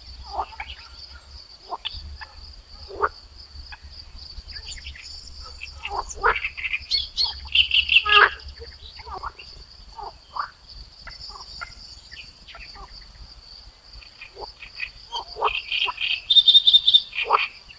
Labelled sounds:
Great Reed Warbler (Acrocephalus arundinaceus)
- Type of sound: song